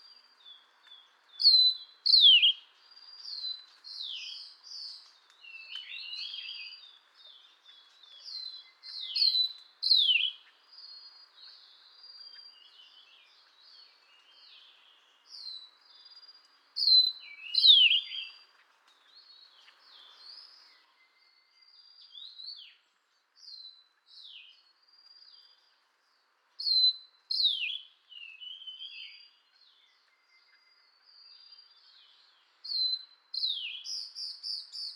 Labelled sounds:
Steere's Liocichla (Liocichla steerii)
- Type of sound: song